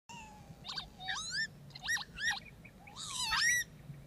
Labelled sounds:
Northern Lapwing (Vanellus vanellus)
- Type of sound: call
- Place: Oder-Spree (near Storkow (Mark)), Brandenburg, Germany
- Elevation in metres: 30
- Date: 2018-04-28 04:03